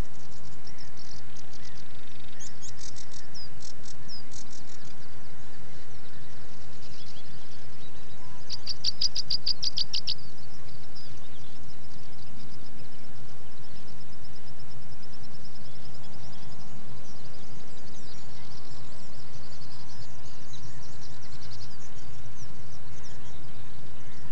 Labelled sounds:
Meadow Pipit (Anthus pratensis)